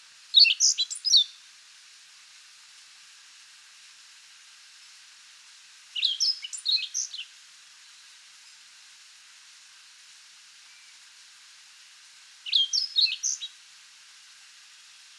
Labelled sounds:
Orange-billed Nightingale-Thrush (Catharus aurantiirostris)
- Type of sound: song
- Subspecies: melpomene
- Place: San Pablo Etla, San Pablo Etla, Oaxaca, Mexico
- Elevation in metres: 1600
- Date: 2022-06-18 08:58
- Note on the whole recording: wildtronics mono amplified Tascam Dr05 stream noise in BG